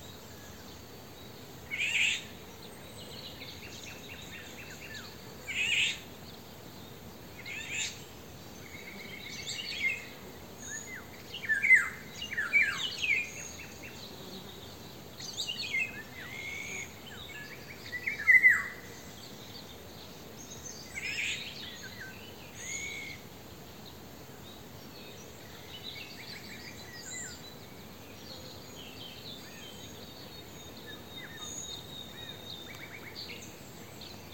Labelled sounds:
Eurasian Golden Oriole (Oriolus oriolus)